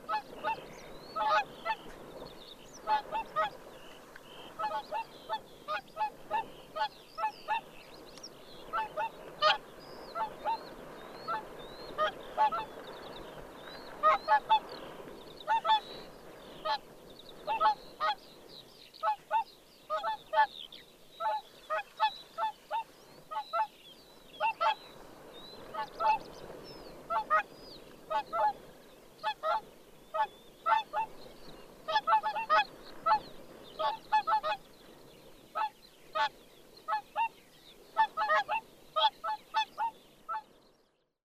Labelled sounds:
Whooper Swan (Cygnus cygnus)
- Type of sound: call